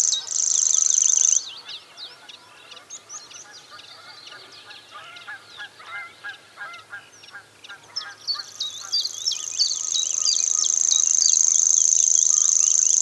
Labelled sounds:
Common Grasshopper Warbler (Locustella naevia)